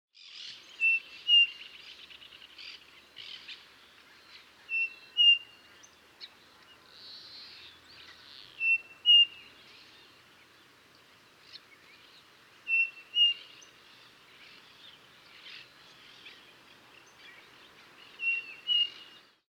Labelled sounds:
Striped Cuckoo (Tapera naevia)
- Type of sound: song
- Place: Miramar west side, Córdoba, Argentina
- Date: 2013-10-27 17:00